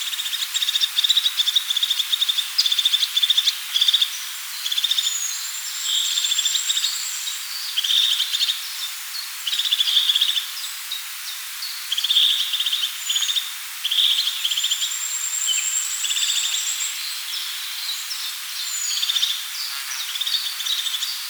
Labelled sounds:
European Crested Tit (Lophophanes cristatus)
- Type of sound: call
- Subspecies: cristatus
- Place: Charnohorski Chrebet, Rakhivs'kyi district, Zakarpats'ka oblast, Ukraine
- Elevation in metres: 1700
- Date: 2012-06-05 09:03